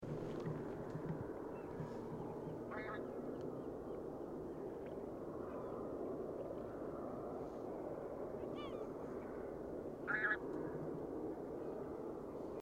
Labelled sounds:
Taiga Bean Goose (Anser fabalis)
- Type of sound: call
- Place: Great Britain, North Lanarkshire, Scotland, United Kingdom
- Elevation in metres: 170
- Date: 2019-11-09 06:30